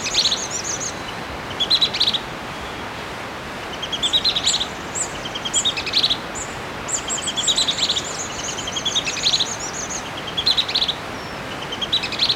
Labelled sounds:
Mouse-colored Tyrannulet (Phaeomyias murina)
- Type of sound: dawn song